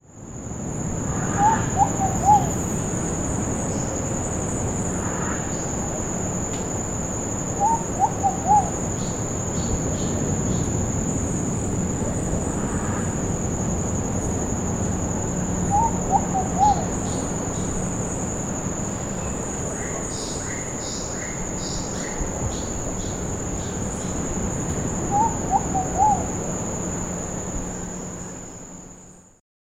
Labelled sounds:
Short-billed Pigeon (Patagioenas nigrirostris)
- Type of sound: song
- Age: adult
- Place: Playa Caletas, Bahía Drake, Puntarenas, Costa Rica
- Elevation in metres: 20
- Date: 2023-07-07 13:15